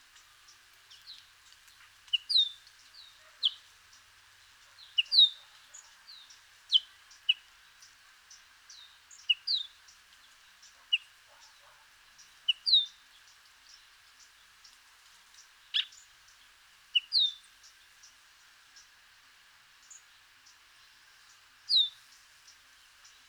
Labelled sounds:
Elegant Euphonia (Chlorophonia elegantissima)
- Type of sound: call